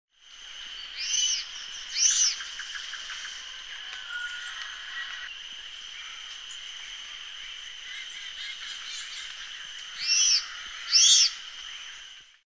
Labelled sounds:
Zimmer's Flatbill (Tolmomyias assimilis)
- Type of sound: song
- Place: Lower Rio Caura area, Bolivar, Venezuela
- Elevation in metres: 50
- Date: 1997-03-25 07:30
- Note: ID certainty 90%. (Archiv. tape 57 side B track 15 seq. A)